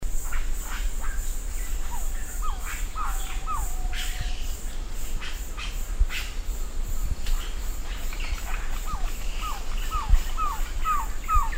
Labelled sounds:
Green-backed Trogon (Trogon viridis)
- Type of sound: song
- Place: Timóteo, Timóteo, Minas Gerais, Brazil
- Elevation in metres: 260
- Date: 2015-09-19 10:00